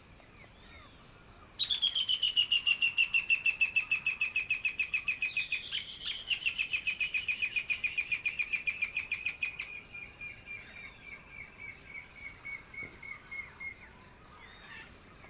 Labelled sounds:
Pale-legged Hornero (Furnarius leucopus)
- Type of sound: begging call, duet, song
- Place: Feijó, Acre - Gleba Afluente, Brazil
- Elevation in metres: 220
- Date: 2017-08-20 06:00